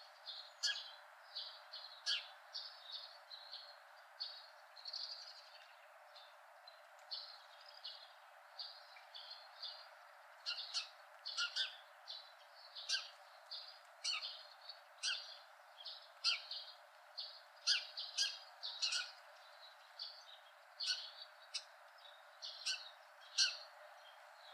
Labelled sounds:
Eurasian Tree Sparrow (Passer montanus)